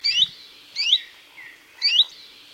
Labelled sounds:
Common Chiffchaff (Phylloscopus collybita)
- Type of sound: call
- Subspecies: abietinus
- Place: Appuljärvi, Vehmaa, Vakka-Suomi, Finland
- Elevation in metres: 30
- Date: 2011-06-21 07:00